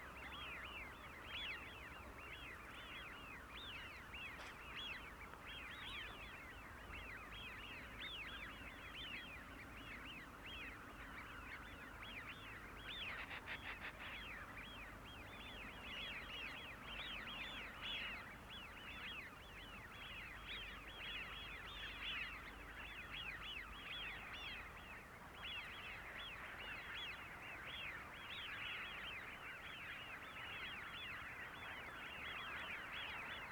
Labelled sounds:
Eurasian Wigeon (Mareca penelope)
- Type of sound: call